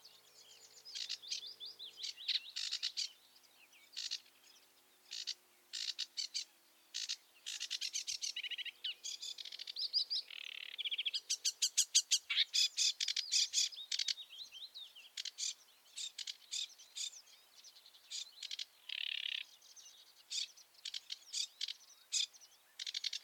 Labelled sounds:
Sedge Warbler (Acrocephalus schoenobaenus)
- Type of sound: song